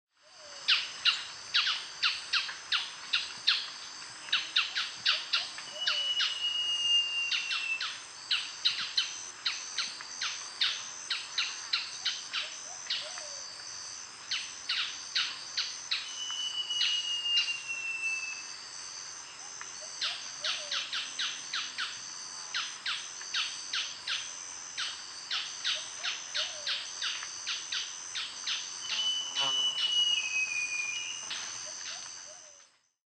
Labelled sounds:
Coraya Wren (Pheugopedius coraya)
- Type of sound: call
- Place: Colakreek, Para, Suriname
- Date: 2014-03-21 16:00